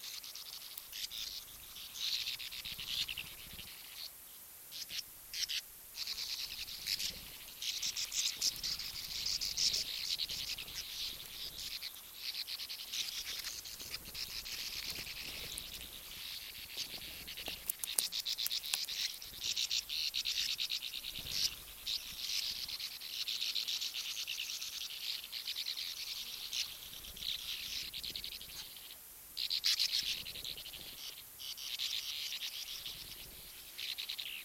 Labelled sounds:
Sand Martin (Riparia riparia)